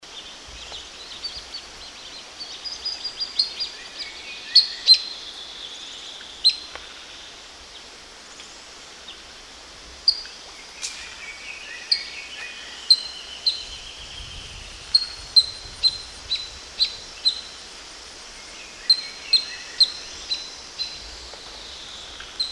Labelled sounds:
Madagascar Grebe (Tachybaptus pelzelnii)
- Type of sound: call
- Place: Mantadia National Park, Moramanga, Toamasina, Madagascar
- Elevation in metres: 950
- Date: 2013-12-17 11:30